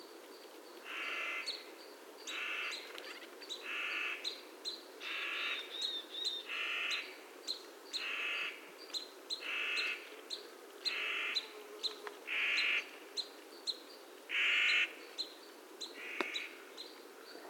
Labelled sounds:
Clark's Nutcracker (Nucifraga columbiana)
- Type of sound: call
- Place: San Miguel County, Colorado, United States
- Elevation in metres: 1500
- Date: 2006-09-02 15:30